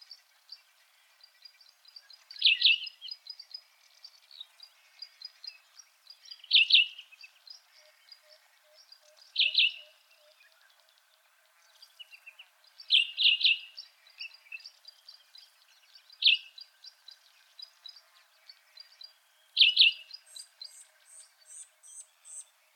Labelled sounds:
Yellow-throated Bush Sparrow (Gymnoris superciliaris)
- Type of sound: call